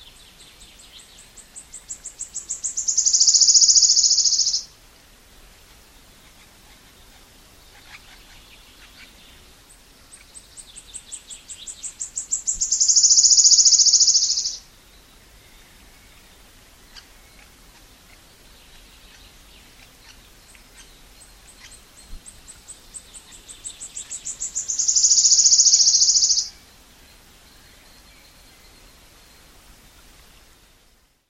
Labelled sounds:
Great Spotted Woodpecker (Dendrocopos major)